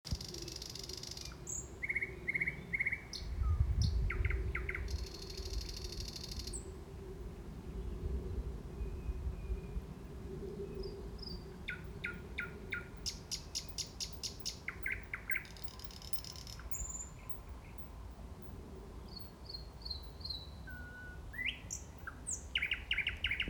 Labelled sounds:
Thrush Nightingale (Luscinia luscinia)
- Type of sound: song
- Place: Vindbron (near Uppsala), Uppsala, Uppsala County, Sweden
- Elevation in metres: 0
- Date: 2022-05-27 22:00